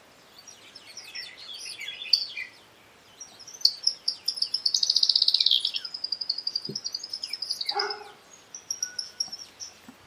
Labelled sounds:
Fork-tailed Flycatcher (Tyrannus savana)
- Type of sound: song